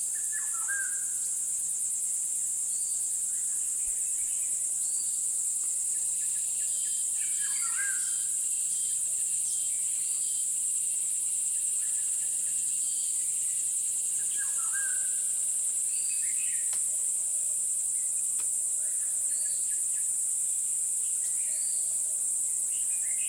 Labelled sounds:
Maroon Oriole (Oriolus traillii)